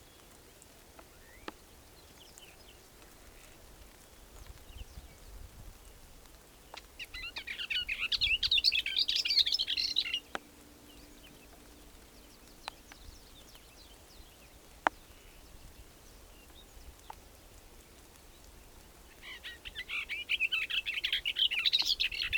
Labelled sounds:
Booted Warbler (Iduna caligata)
- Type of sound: song